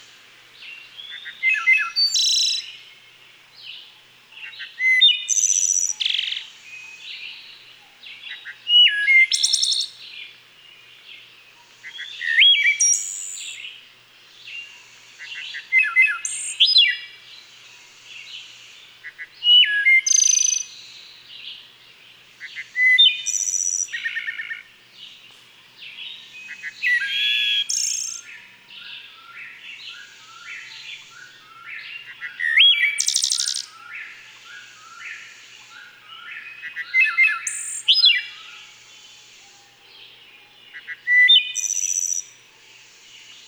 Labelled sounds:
Wood Thrush (Hylocichla mustelina)
- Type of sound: dawn song